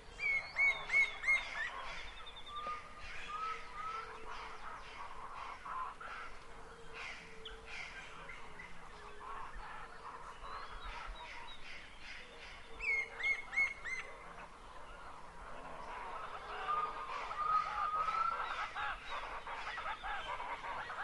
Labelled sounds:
Cream-colored Woodpecker (Celeus flavus)
- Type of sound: song